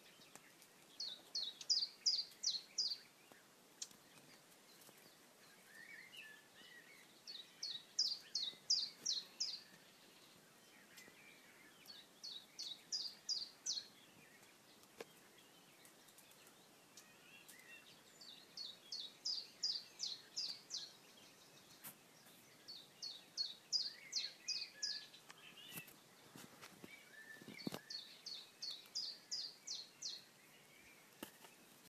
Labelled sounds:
Common Chiffchaff (Phylloscopus collybita)
- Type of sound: song